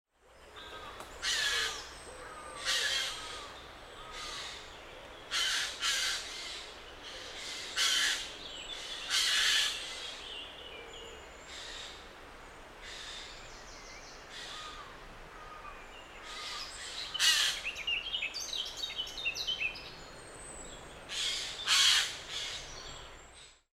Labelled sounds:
Eurasian Jay (Garrulus glandarius)
- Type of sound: call
- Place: Ireland, Kingscourt, County Cavan
- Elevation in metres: 60
- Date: 2021-09-19 18:00
- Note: -Eurasian Jays calling -Passive recording at Dún A Rí Forest park using Sony PCM A10 + Clippy Em272 mics